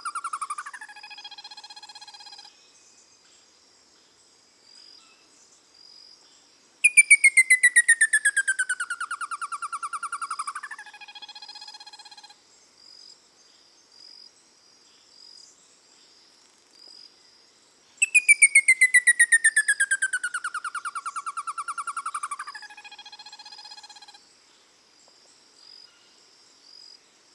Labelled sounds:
Slaty Bristlefront (Merulaxis ater)
- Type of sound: song